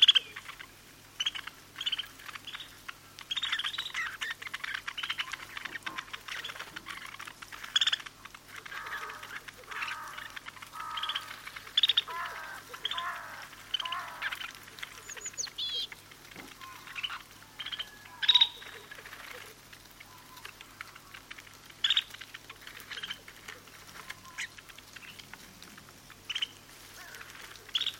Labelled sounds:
Snow Bunting (Plectrophenax nivalis)